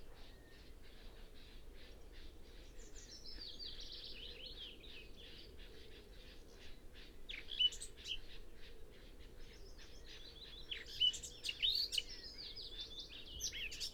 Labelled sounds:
Willow Warbler (Phylloscopus trochilus)
- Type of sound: song